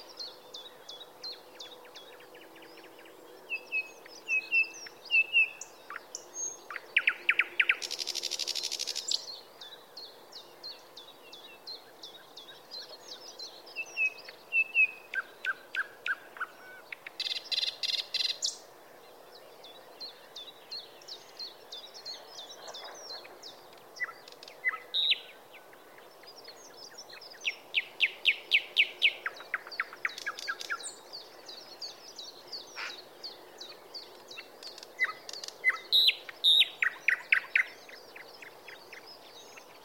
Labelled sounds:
Thrush Nightingale (Luscinia luscinia)
- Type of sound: song